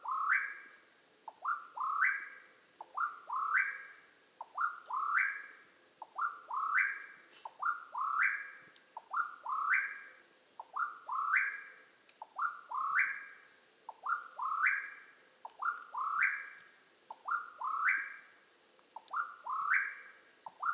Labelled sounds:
Mexican Whip-poor-will (Antrostomus arizonae)